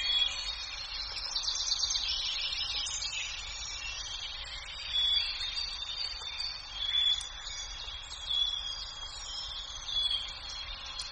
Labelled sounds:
Collared Flycatcher (Ficedula albicollis)
- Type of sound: song